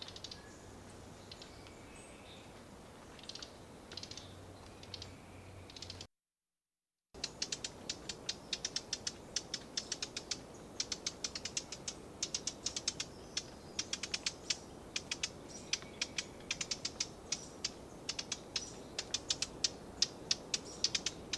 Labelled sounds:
Grey-breasted Wood Wren (Henicorhina leucophrys)